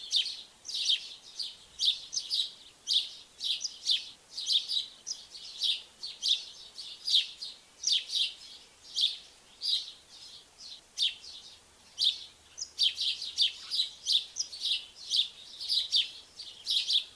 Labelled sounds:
House Sparrow (Passer domesticus)